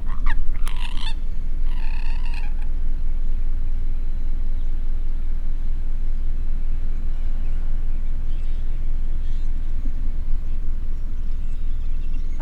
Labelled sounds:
Black-bellied Whistling Duck (Dendrocygna autumnalis)
- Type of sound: call